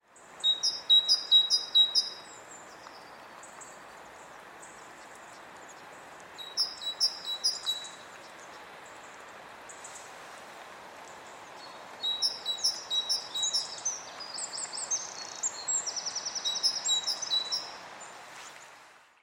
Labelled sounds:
Great Tit (Parus major)
- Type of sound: song
- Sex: male
- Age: adult
- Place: Genneper Parken, Eindhoven, Noord-Brabant, Netherlands
- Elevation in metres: 20
- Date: 2023-01-19 09:50